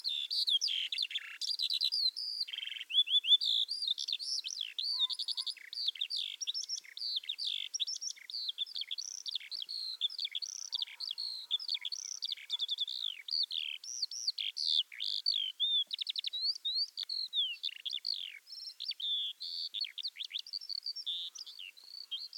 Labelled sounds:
Eurasian Skylark (Alauda arvensis)
- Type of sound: song
- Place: Saint-Lucien, Eure-et-Loir, Centre-Val de Loire, France
- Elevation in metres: 140
- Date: 2021-04-19 18:00